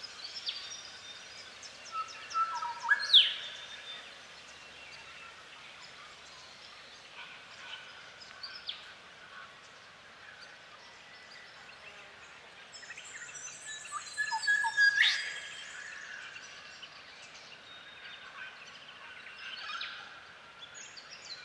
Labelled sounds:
Grey Shrikethrush (Colluricincla harmonica)
- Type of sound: song